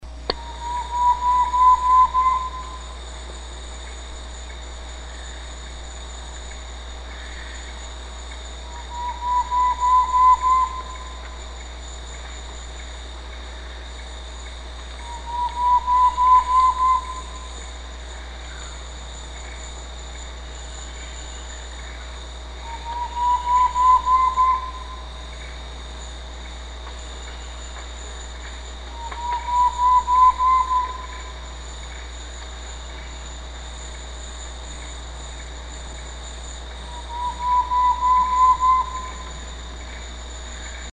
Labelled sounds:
Tapajos Antpitta (Myrmothera subcanescens)
- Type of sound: song
- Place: Cristalino Jungle Lodge, MT, Brazil
- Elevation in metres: 250
- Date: 2004-03-31
- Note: Castanheira trail, bird not seen